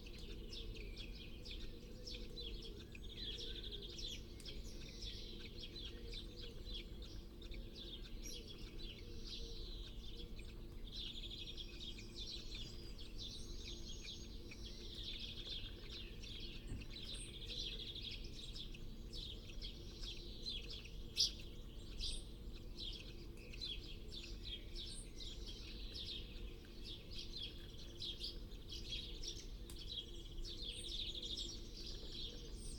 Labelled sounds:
Common House Martin (Delichon urbicum)